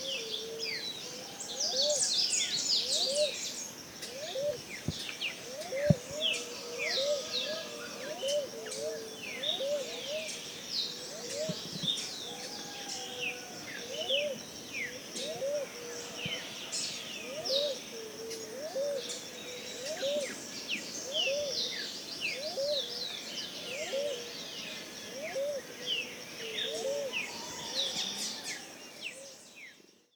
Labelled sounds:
Ecuadorian Ground Dove (Columbina buckleyi)
- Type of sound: song